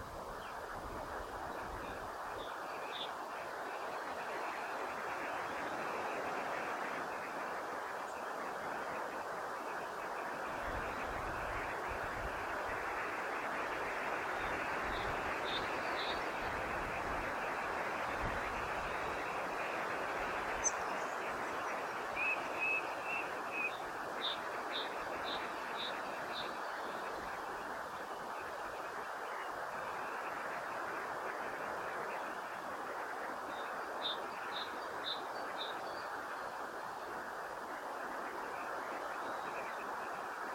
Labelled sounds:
Semicollared Flycatcher (Ficedula semitorquata)
- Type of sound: song